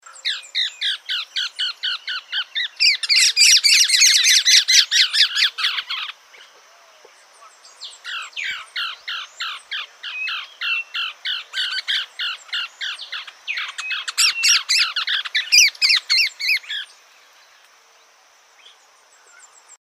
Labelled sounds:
Rusty-backed Spinetail (Cranioleuca vulpina)
- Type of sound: song
- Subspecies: vulpina
- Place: Hato El Cedral, Los Llanos, Venezuela
- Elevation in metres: 90
- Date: 2009-02-14